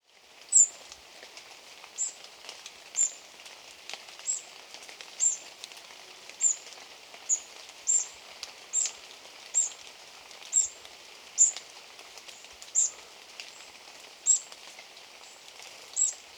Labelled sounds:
Eurasian Wren (Troglodytes troglodytes)
- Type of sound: begging call
- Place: Puilaurens, Aude, Occitanie, France
- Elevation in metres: 900
- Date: 2021-07-24 09:00